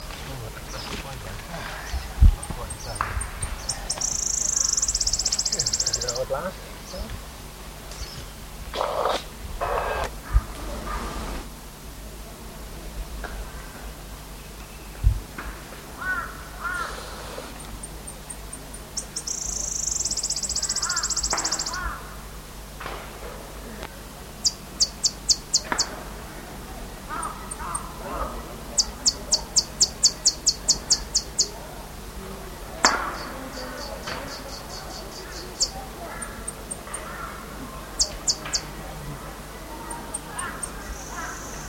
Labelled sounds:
Gansu Leaf Warbler (Phylloscopus kansuensis)
- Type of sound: song
- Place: Qinghai; one hour from Xining, China
- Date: 2005-06-22
- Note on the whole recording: Previously published on AVoCet as AV5416. Certainty: 100%. ID determined by: not specifically indicated; recordist normally sees birds recorded and indicates if any question; very like recordings by P. Round. GPS: GeoHack. Habitat: spruce forest